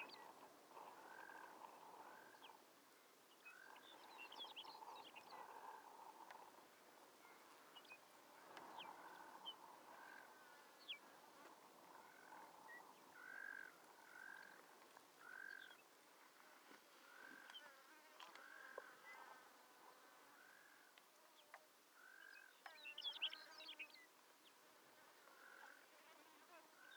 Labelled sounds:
Rock Sandpiper (Calidris ptilocnemis)
- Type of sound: song